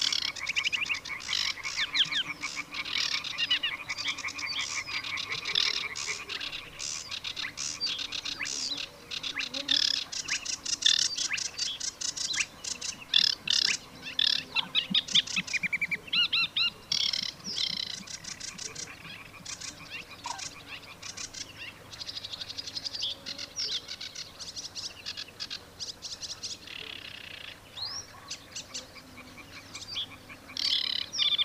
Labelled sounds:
Aquatic Warbler (Acrocephalus paludicola)
- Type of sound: song